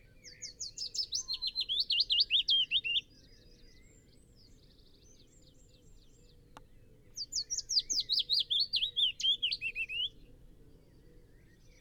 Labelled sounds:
Willow Warbler (Phylloscopus trochilus)
- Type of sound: song